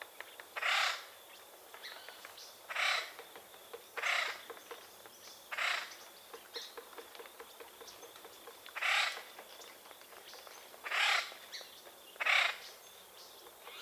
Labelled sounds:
Acorn Woodpecker (Melanerpes formicivorus)
- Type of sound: call